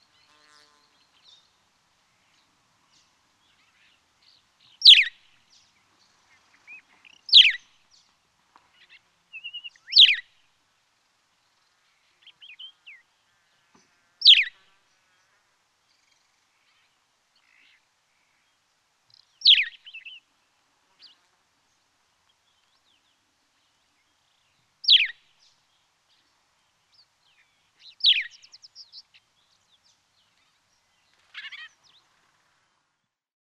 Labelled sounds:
Great Sparrow (Passer motitensis)